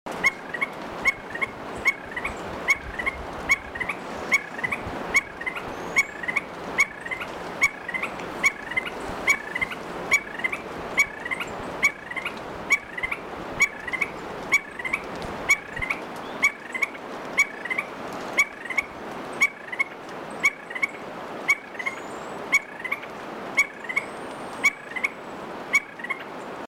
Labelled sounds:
Junin Tapaculo (Scytalopus gettyae)
- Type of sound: alarm call
- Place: Satipo road, Junin, Peru
- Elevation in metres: 2970
- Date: 2003-06-20